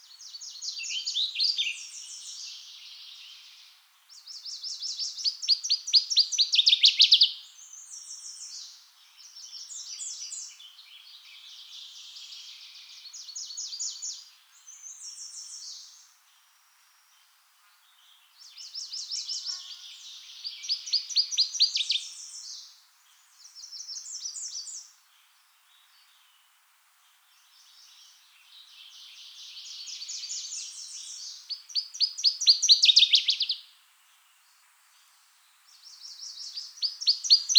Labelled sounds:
Northern Waterthrush (Parkesia noveboracensis)
- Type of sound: song